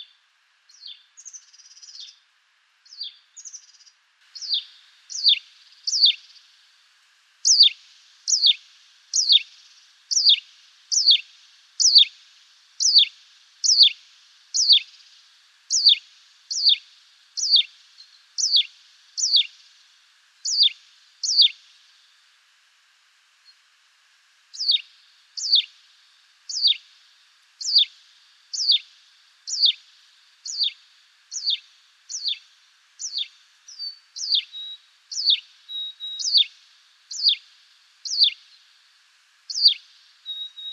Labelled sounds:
Hutton's Vireo (Vireo huttoni)
- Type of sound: song